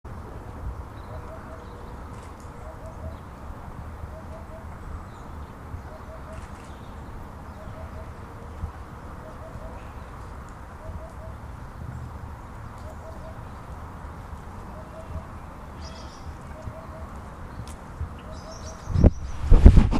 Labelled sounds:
Eurasian Hoopoe (Upupa epops)
- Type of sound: song
- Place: parque del alamillo, sevilla, andalucía, Spain
- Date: 2014-11-10